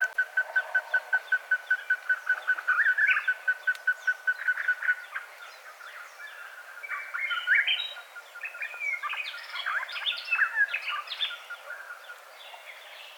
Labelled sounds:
Little Greenbul (Eurillas virens)
- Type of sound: song
- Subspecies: erythroptera
- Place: Ajebandele, Ijebu East, Ogun State, Nigeria
- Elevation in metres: 80
- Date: 2018-02-01 10:00
- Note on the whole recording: three Yellow-throated Tinkerbirds singing at varying distances, but the sound in question is the melodious warble throughout the recording. Is it a Little Greenbul singing? Alternatives would be Slender-billed or Yellow-whiskered Greenbul or Western Nicator that were all also around during the time the recording was made